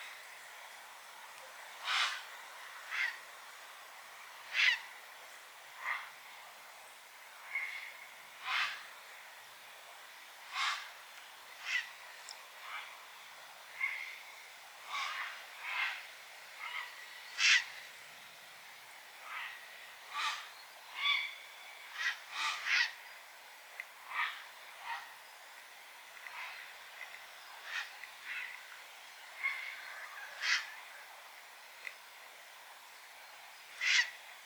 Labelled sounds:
Grey Heron (Ardea cinerea)
- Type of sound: flight call